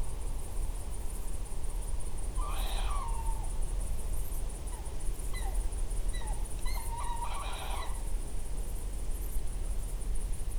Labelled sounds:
Tawny Owl (Strix aluco)